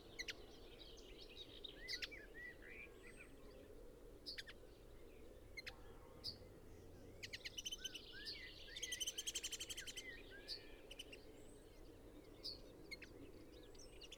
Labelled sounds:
Lesser Whitethroat (Curruca curruca)
- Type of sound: song